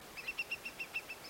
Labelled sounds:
Hudsonian Whimbrel (Numenius hudsonicus)
- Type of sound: flight call
- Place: Delta del Estero Real, Nicaragua
- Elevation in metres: 0
- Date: 2016-09-04 13:30